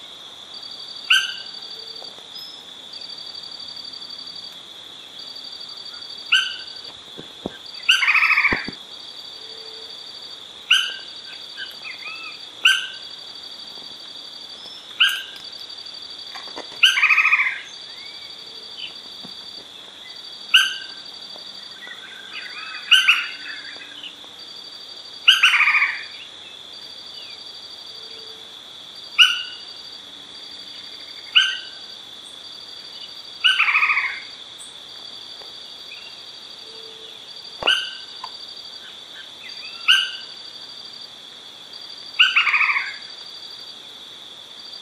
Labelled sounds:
Lineated Woodpecker (Dryocopus lineatus)
- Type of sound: song
- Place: Nerópolis, Goiás-Fundação Paulo de Tarso, Brazil
- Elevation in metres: 850
- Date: 2020-06-01 8:45